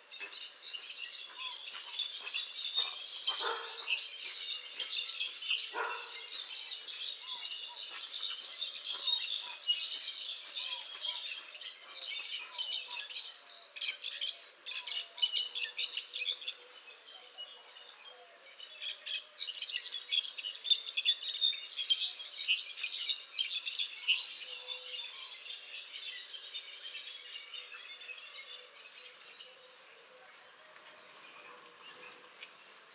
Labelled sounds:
Brown-backed Solitaire (Myadestes occidentalis)
- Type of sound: song